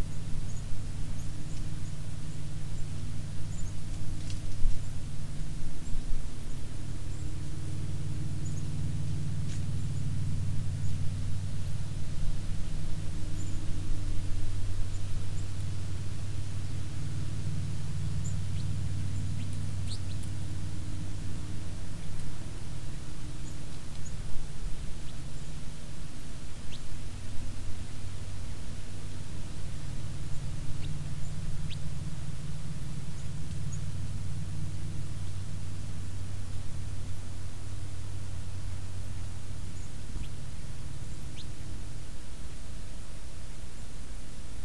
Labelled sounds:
Dusky Grasswren (Amytornis purnelli)
- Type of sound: call